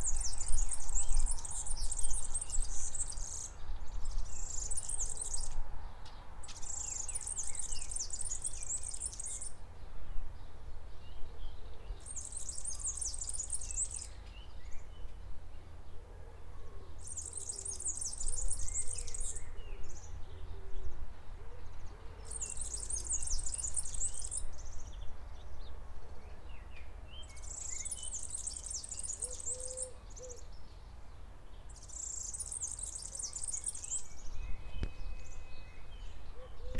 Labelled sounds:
European Serin (Serinus serinus)
- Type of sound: song